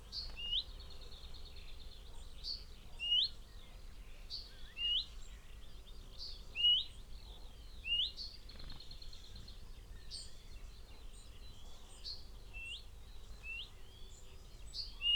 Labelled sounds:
Willow Warbler (Phylloscopus trochilus)